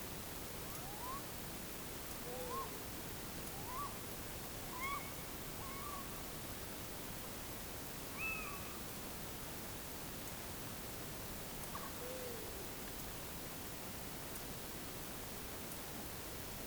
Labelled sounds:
Little Owl (Athene noctua)
- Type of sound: call, song
- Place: Chavenay, Yvelines, Île-de-France, France
- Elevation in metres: 80
- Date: 2020-04-04 03:00